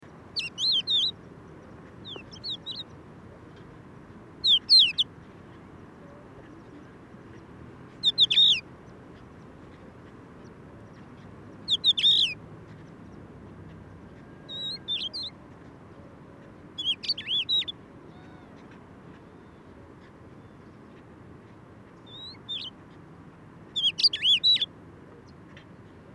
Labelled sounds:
Crested Lark (Galerida cristata)
- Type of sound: song
- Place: Sohar Sun Farm, Oman
- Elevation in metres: 10
- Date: 2010-01-25 11:00
- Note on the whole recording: song, bird not seen, perhaps song in flight